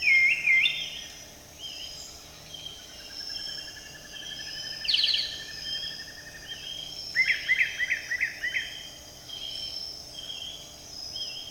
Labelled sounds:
Lawrence's Thrush (Turdus lawrencii)